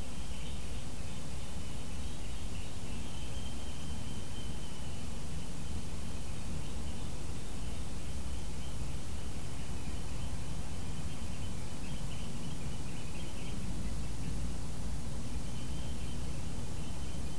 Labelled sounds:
Eurasian Oystercatcher (Haematopus ostralegus)
- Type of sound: flight call
- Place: Amersfoort, Graaf Janlaan, Utrecht, Netherlands
- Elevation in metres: 10
- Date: 2019-03-22 06:54
- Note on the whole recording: and having found each other ready